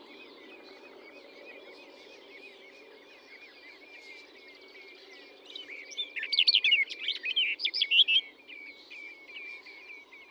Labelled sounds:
Barred Warbler (Curruca nisoria)